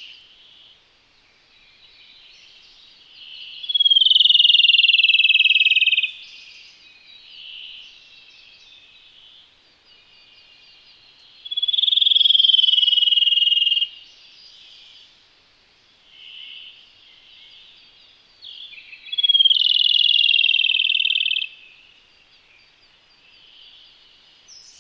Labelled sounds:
Rufous-tailed Robin (Larvivora sibilans)
- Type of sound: song